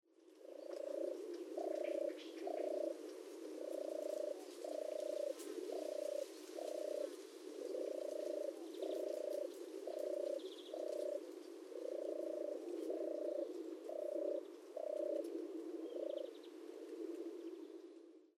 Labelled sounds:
European Turtle Dove (Streptopelia turtur)
- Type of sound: song
- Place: Goedereede, Goeree-Overflakkee, Zuid-Holland, Netherlands
- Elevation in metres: 0
- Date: 2019-07-30 08:00
- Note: 1 ex in de duinen